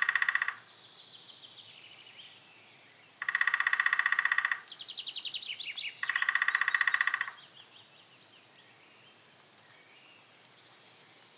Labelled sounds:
Lesser Spotted Woodpecker (Dryobates minor)
- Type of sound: drumming